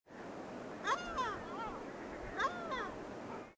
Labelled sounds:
Yellow-legged Gull (Larus michahellis)
- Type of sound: call
- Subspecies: atlantis
- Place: Montaña Clara, Lanzarote, Las Palmas, Canary Islands, Spain
- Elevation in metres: 200
- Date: 2020-03-02 07:00